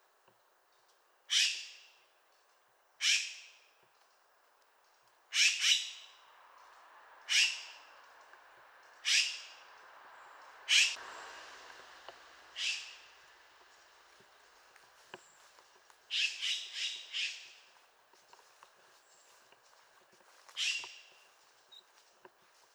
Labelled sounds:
Unicolored Jay (Aphelocoma unicolor)
- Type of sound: alarm call